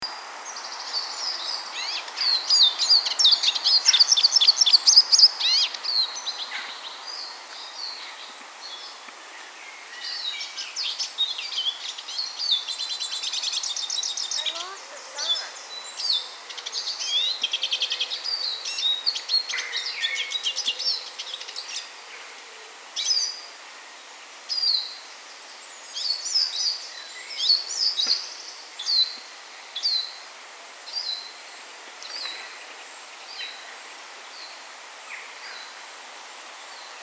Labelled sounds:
Eurasian Siskin (Spinus spinus)
- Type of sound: song
- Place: New Holland campsite, New Forest, Hampshire, England, United Kingdom
- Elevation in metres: 20
- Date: 2016-06-17 09:22